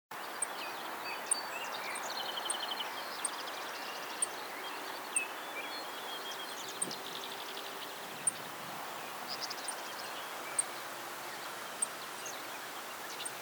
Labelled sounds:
Henslow's Sparrow (Centronyx henslowii)
- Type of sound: call, song
- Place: Paul Douglas Forest Preserve, Hoffman Estates, Cook County, Illinois, United States
- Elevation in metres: 240
- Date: 2016-06-26 07:40
- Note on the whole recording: Same individual as XC324294